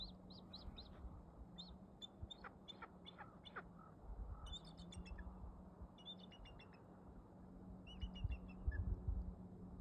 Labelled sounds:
Bald Eagle (Haliaeetus leucocephalus)
- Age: adult
- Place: Wilson, Teton County, Wyoming, United States
- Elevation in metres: 1900
- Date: 2024-01-12